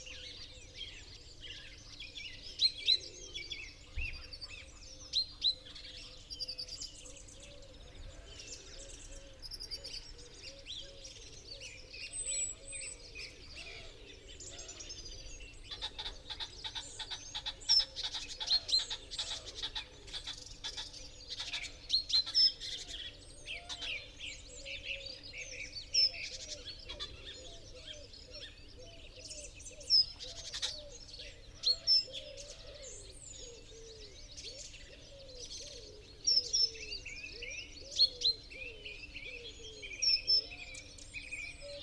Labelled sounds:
Great Tit (Parus major)
- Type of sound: call
- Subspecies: newtoni
- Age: adult
- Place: Ryedale District, (near Helperthorpe), North Yorkshire, England, United Kingdom
- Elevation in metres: 80
- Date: 2021-02-21 07:42
- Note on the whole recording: Great tit call ... dpa 4060s clipped to twigs to Zoom H5 ... taken from extended recording ... background noise